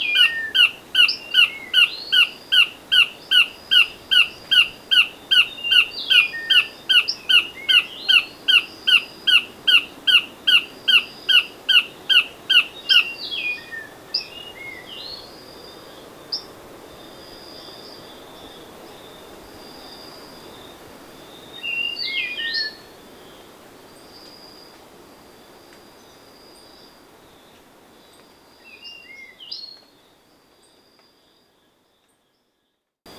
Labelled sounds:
Choco Tapaculo (Scytalopus chocoensis)
- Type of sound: song